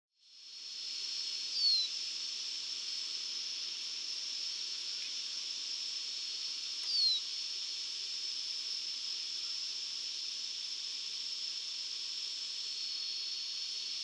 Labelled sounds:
Wood Pipit (Anthus nyassae)
- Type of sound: call
- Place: Kasanka National Park, Northern Province, Zambia
- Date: 2016-09-22 09:00